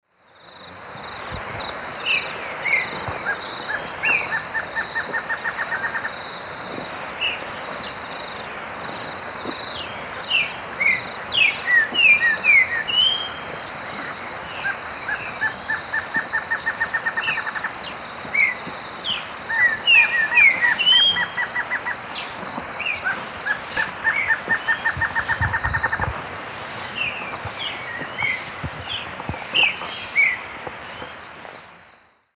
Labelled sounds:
Streaked Saltator (Saltator striatipectus)
- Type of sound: call, song, calls
- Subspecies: peruvianus
- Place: Zamora-Chinchipe: Río Mayo, Ecuador
- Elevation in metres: 750